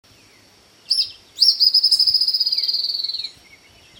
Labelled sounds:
Grey Elaenia (Myiopagis caniceps)
- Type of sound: song
- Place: Caldas Novas, Goiás, Trilha do paredão PESCAN, Brazil
- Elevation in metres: 750
- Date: 2017-10-28 05:44